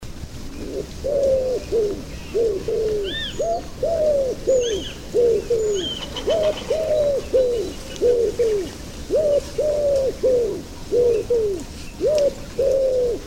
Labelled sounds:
Common Wood Pigeon (Columba palumbus)
- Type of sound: song
- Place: Estany d'Ivars-Vilasana, El Pla d'Urgell, Catalunya, Spain
- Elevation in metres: 240
- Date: 2023-02-24 16:00
- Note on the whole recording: Windy. Some individuals perched on poplar branches. A male is starting a courtship display